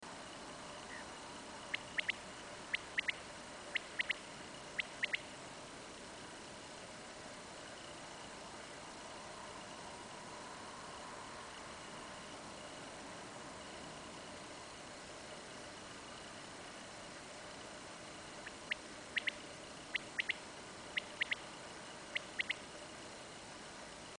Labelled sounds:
Common Quail (Coturnix coturnix)
- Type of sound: song
- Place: Haamstede - Steursweg, Netherlands
- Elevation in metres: -0
- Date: 2011-06-01 23:14